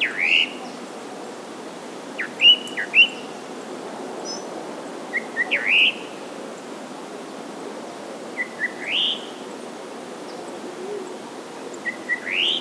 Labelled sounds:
Tropical Mockingbird (Mimus gilvus)
- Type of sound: song